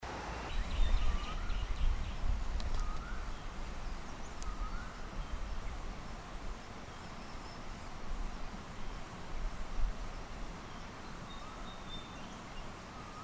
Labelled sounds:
Pacific Koel (Eudynamys orientalis)
- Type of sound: song
- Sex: male
- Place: Crystal Creek, Townsville City, Queensland, Australia
- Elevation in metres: 130
- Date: 2010-10-11 07:30